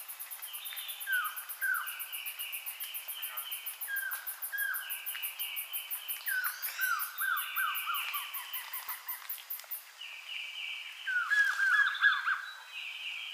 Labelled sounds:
Collared Trogon (Trogon collaris)